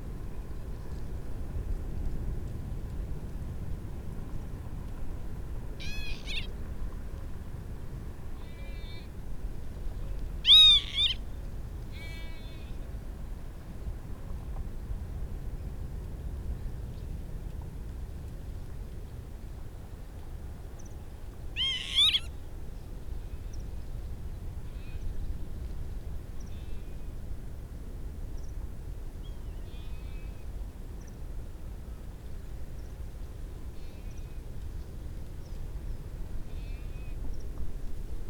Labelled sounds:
Northern Lapwing (Vanellus vanellus)
- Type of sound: call